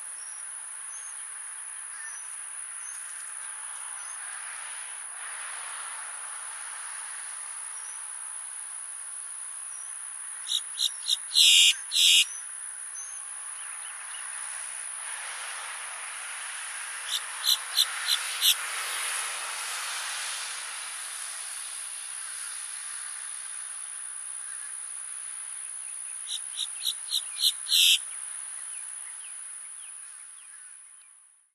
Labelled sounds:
Boat-tailed Grackle (Quiscalus major)